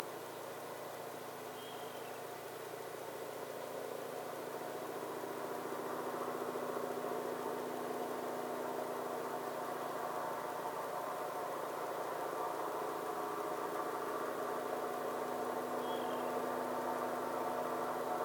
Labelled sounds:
Water Rail (Rallus aquaticus)
- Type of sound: nocturnal flight call
- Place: Uppsala, Uppsala, Uppsala län, Sweden
- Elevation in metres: 30
- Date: 2022-06-07 00:07
- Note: I am thinking Dunlin, Calidris alpina? Nocmig in suburban Uppsala with Telinga parabolic and Zoom F2. Highpass at 1000Hz to get rid of annoying helicopter sound